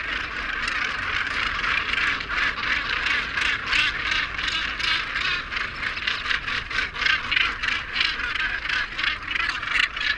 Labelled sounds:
Northern Gannet (Morus bassanus)
- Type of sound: call, flight call
- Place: Bempton, East Riding of Yorkshire, England, United Kingdom
- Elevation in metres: 50
- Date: 2007-08-05
- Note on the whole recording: Gannet calls ... not filtered ... parabolic ... background noise ... recorded early morning